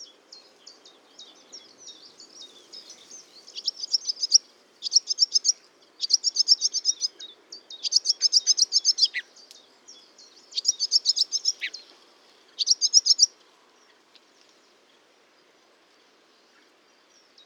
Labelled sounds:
Icterine Warbler (Hippolais icterina)
- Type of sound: song